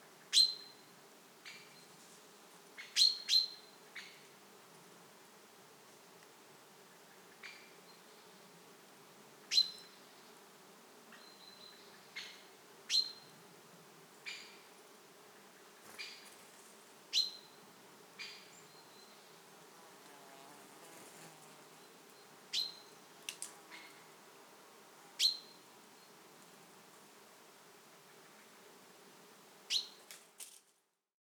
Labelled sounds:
Common Chaffinch (Fringilla coelebs)
- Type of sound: call